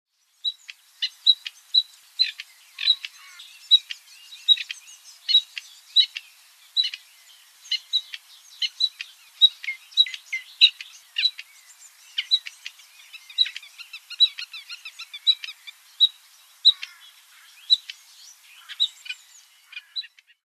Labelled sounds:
Bluethroat (Luscinia svecica)
- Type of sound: alarm call, call
- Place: Laarne, East Flanders, Flemish Region, Belgium
- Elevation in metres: 10
- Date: 2007-05-27 15:00